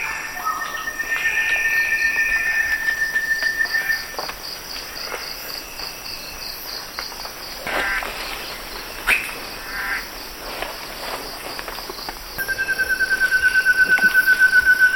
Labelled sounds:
Shining Flycatcher (Myiagra alecto)
- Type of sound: call
- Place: Weda, Central Halmahera, North Maluku, Indonesia
- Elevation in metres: 80
- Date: 2015-09-27 10:00